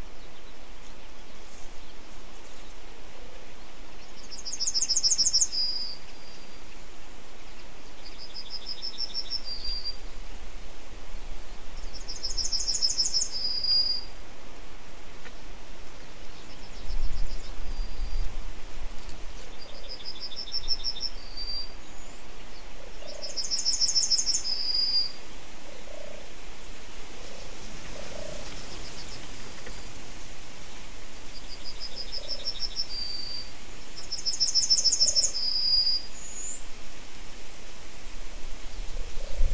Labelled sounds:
Yellowhammer (Emberiza citrinella)
- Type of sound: song